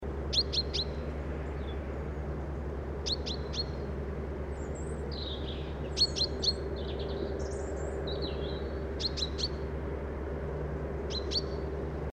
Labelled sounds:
Common Chaffinch (Fringilla coelebs)
- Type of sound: call
- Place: Great Britain (near Grays), Essex, England, United Kingdom
- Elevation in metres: 0
- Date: 2019-10-05 17:30